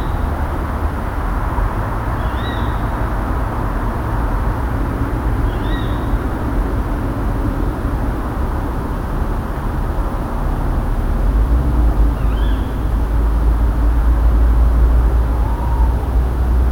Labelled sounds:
Tawny Owl (Strix aluco)
- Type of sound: call